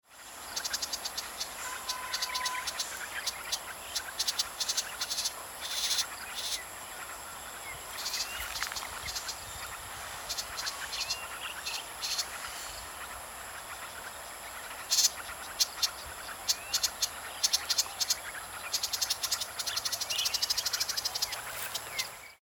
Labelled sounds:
Thick-billed Warbler (Arundinax aedon)
- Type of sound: alarm call
- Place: Ankor Blvd, Phnom Penh, Cambodia
- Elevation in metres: 10
- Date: 2020-11-05 17:30
- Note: Such call/alarm calls are considerably similar to that of Lanceolated Warbler, at least to my ear. However, most notes in this recording are slightly uprising in pitch, though very subtle, which might be different from Lanceolated Warbler